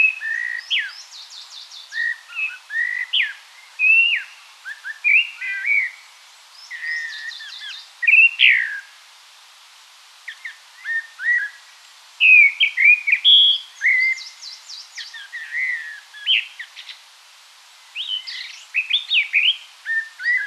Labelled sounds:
Chinese Thrush (Turdus mupinensis)
- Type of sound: song